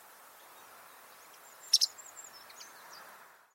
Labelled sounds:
Common Linnet (Linaria cannabina)
- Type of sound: flight call
- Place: Moledo (near Vila Praia de Âncora), Caminha, Viana do Castelo, Portugal
- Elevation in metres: 10
- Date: 2021-04-12 18:50